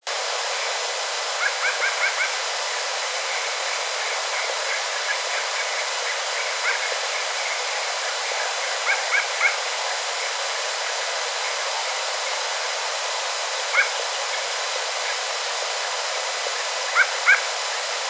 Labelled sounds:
Grey-backed Camaroptera (Camaroptera brevicaudata)
- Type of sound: call
- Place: Nyeri, Kenya
- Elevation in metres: 1800
- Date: 2016-01-05 14:45
- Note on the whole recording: This recording was obtained at the Dedan Kimathi University of Technology conservancy using an automatic recorder programmed to obtain one minute recordings at five minute intervals. The recordings are part of a longer term monitoring project. The recording was filtered using a high pass filter with a cutoff of 500Hz